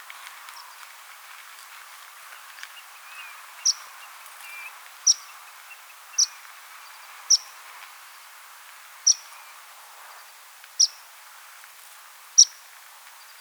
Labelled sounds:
Meadow Pipit (Anthus pratensis)